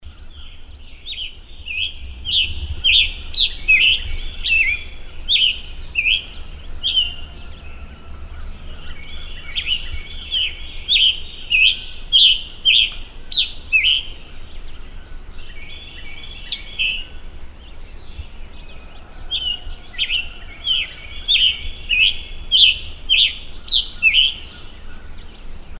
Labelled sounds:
Scarlet Tanager (Piranga olivacea)
- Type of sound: call, song
- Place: Foothills Parkway, Walland, Tennessee, United States
- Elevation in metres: 1200
- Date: 2011-06-29